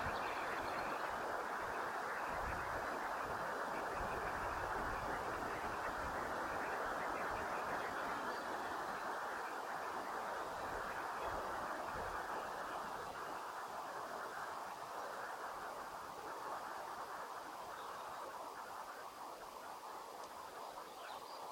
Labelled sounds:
Semicollared Flycatcher (Ficedula semitorquata)
- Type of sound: song